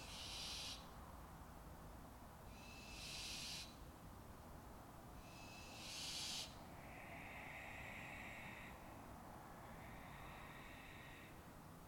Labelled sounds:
Western Barn Owl (Tyto alba)